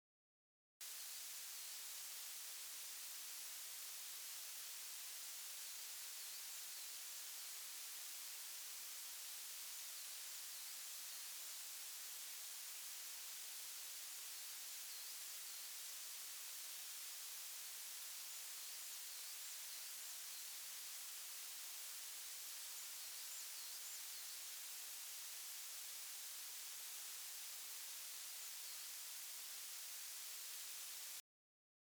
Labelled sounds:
Coal Tit (Periparus ater)
- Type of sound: song
- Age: adult
- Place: Hagenheimer Wald near Hofstetten, Landsberg/Lech, Upper Bavaria, Bavaria, Germany
- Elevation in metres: 700
- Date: 2014-03-02 10:45